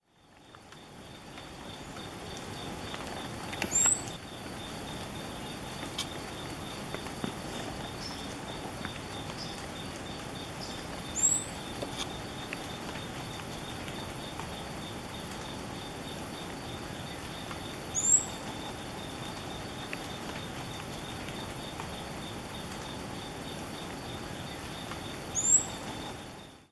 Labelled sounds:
Orange-breasted Fruiteater (Pipreola jucunda)
- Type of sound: song
- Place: Area natural el sutu Mistrato, Risaralda, Colombia
- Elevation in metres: 1800
- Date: 2013-07-18 10:00